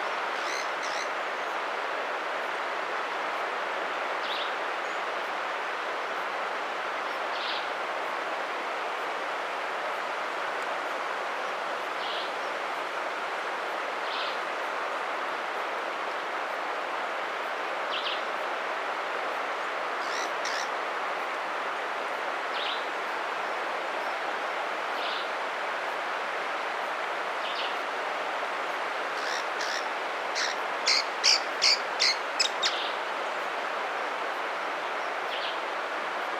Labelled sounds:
Sclater's Tyrannulet (Phyllomyias sclateri)
- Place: Animas, Chicoana, Salta, Argentina
- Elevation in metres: 1500
- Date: 2022-12-13 14:30